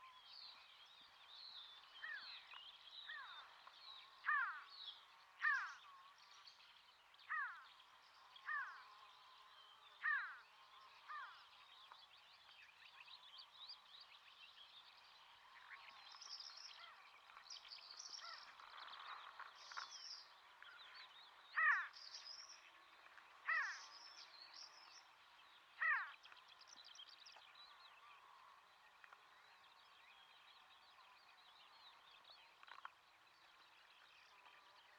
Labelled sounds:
Pin-tailed Sandgrouse (Pterocles alchata)